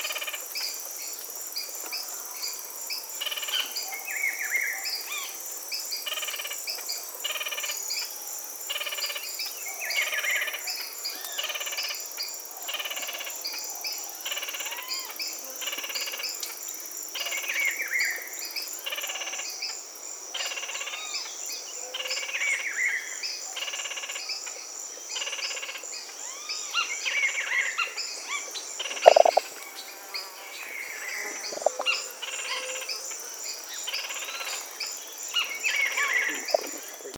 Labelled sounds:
McConnell's Spinetail (Synallaxis macconnelli)
- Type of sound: song